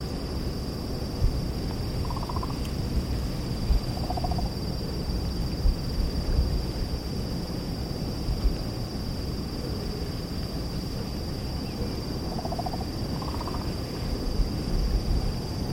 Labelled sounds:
Stripe-backed Bittern (Ixobrychus involucris)
- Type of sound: call
- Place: Maricá, Maricá, Rio de Janeiro, Brazil
- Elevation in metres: 0
- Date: 2015-05-01 07:30
- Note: O casal vocalizava espontaneamente entre a tabua (Typha dominguensis) das margens da Lagoa de São José, APA de Maricá